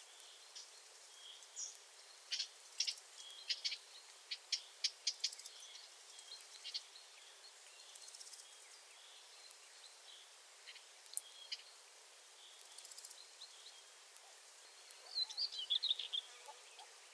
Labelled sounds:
Common Whitethroat (Curruca communis)
- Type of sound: song